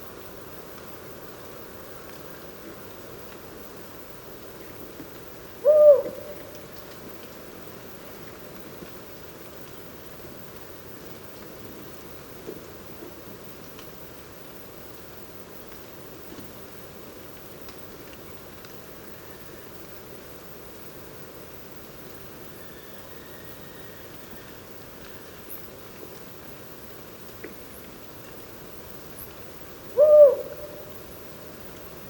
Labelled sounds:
Tawny Owl (Strix aluco)
- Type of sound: call